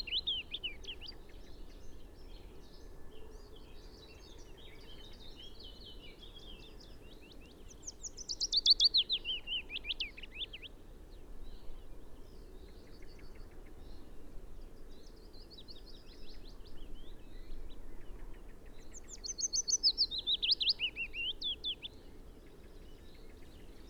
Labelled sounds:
Willow Warbler (Phylloscopus trochilus)
- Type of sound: song